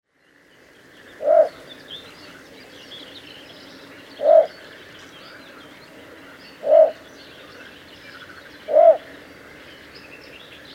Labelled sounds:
Little Bittern (Ixobrychus minutus)
- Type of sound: song
- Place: Adazu poligons, Dzerves purvs, Latvia
- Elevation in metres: 10
- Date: 2013-05-25 04:00